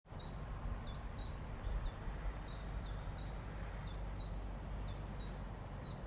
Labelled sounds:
Common Chiffchaff (Phylloscopus collybita)
- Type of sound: song
- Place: Fornebu, Bærum, Akershus, Norway
- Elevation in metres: 0
- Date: 2024-04-11 17:00